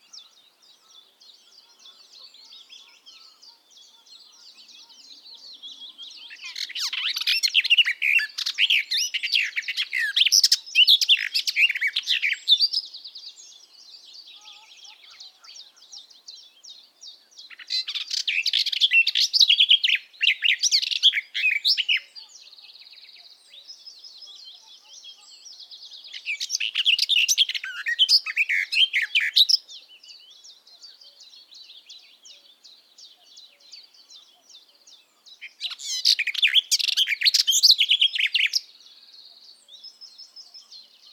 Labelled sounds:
Garden Warbler (Sylvia borin)